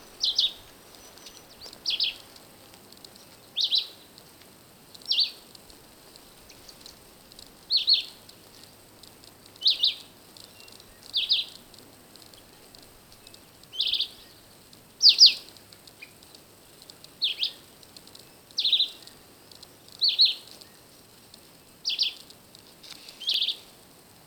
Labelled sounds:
Red-eyed Vireo (Vireo olivaceus)
- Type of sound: song
- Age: adult
- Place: La Banda, Santiago del Estero, Argentina
- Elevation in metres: 220
- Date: 2019-12-06 09:00